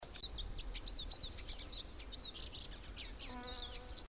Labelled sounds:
Pine Siskin (Spinus pinus)
- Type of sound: song
- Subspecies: macropterus
- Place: La Corona Arriba, Sierra San Pedro Martir, Baja California, Mexico
- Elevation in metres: 2400
- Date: 2006-05-09